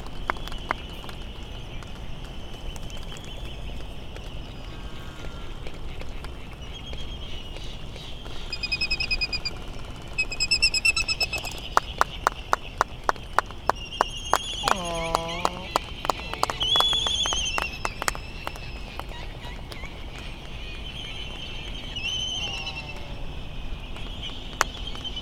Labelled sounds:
Laysan Albatross (Phoebastria immutabilis)